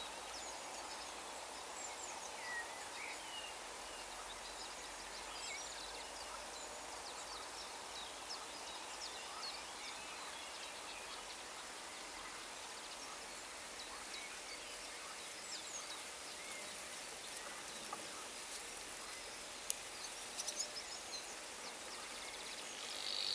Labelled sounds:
Savi's Warbler (Locustella luscinioides)